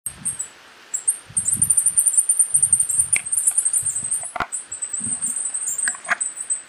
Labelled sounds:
Turquoise Tanager (Tangara mexicana)
- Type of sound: song
- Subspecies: brasiliensis
- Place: Porto Seguro, Estacao Veracel, Bahia, Brazil
- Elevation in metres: 70
- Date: 2017-07-24 14:56